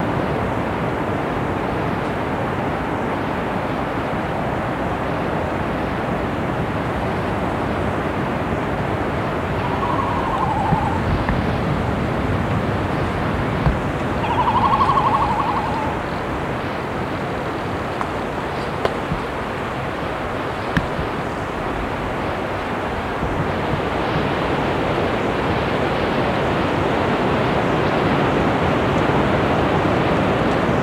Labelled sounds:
Great Frigatebird (Fregata minor)
- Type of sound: song
- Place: Henderson I., Pitcairn Group, UK, United Kingdom
- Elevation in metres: 20
- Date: 2012-02-21 9:00
- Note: natural song, bird seen